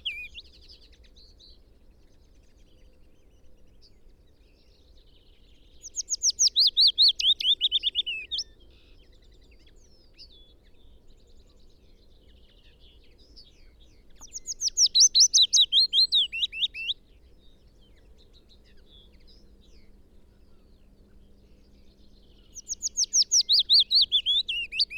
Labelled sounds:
Willow Warbler (Phylloscopus trochilus)
- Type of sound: song